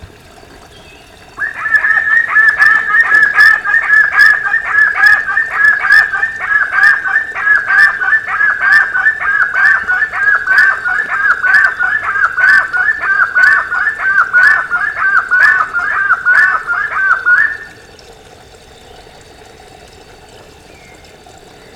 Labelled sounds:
Black-fronted Wood Quail (Odontophorus atrifrons)
- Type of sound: song
- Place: San Lorenzo road, Santa Marta mountains, Magdalena, Colombia
- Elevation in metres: 2200
- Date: 2016-04-05 17:30